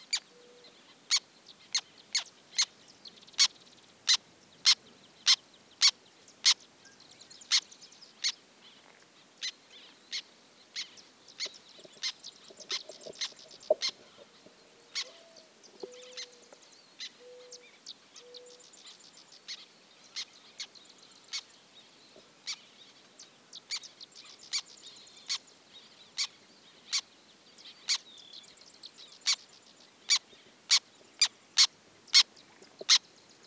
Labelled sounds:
Black Tern (Chlidonias niger)
- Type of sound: alarm call